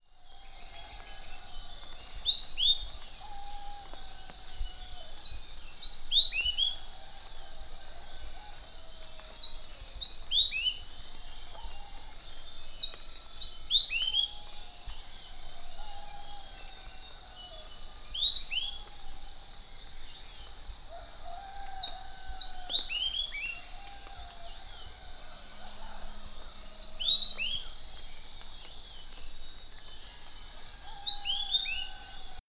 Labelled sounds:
Arafura Fantail (Rhipidura dryas)
- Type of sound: song
- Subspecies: semicollaris
- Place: Apui, Alor, Indonesia
- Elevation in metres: 750
- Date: 2017-01-20 06:30